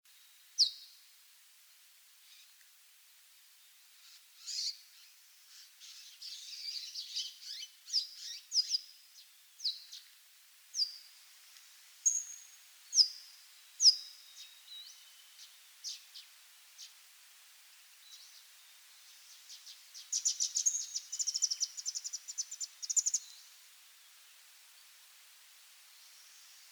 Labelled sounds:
Violet-green Swallow (Tachycineta thalassina)
- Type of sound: call
- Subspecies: thalassina
- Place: La Corona Arriba, Sierra San Pedro Martir, Baja California, Mexico
- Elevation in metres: 2300
- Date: 2001-06-15 06:35
- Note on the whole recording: variety of vocalizations, from single calls to more complex, song-like ones